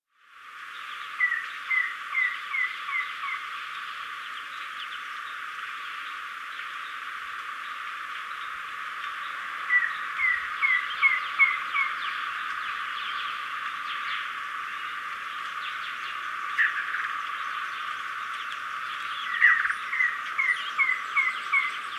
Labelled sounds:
Uniform Antshrike (Thamnophilus unicolor)
- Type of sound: song
- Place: Abra Patricia road, San Martín, Peru
- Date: 2008-01-05 09:15
- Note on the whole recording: ID certainty 100%. (Archiv. tape 526 side A track 146 seq. A)